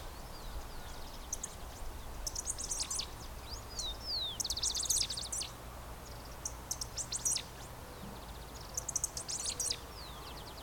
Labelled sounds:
Pampa Finch (Embernagra platensis)